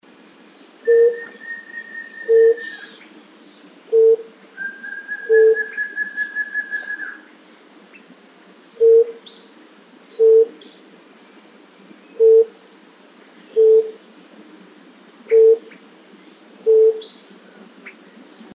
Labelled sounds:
Blue Ground Dove (Claravis pretiosa)
- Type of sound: song
- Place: Quebrada Mishquiyacu, Moyobamba, San Martin, Peru
- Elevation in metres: 1050
- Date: 2009-12-22 12:15